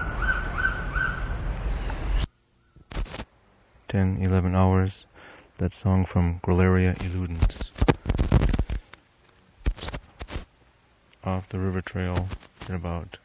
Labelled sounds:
Elusive Antpitta (Grallaria eludens)